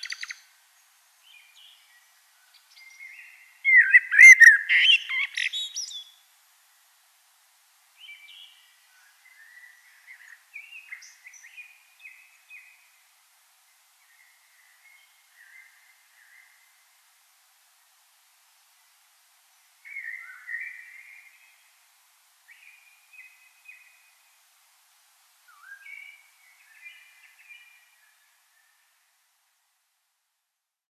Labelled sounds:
Common Blackbird (Turdus merula)
- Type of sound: song